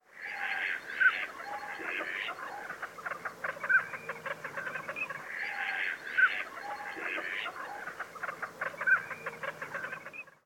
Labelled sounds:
Northern Pintail (Anas acuta)
- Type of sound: call
- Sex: male
- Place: Vebomark, Skellefteå Municipality, Västerbottens län, Sweden
- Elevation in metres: 40
- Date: 2020-04-27 20:00
- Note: Call at 1 and 1.5 s, looped track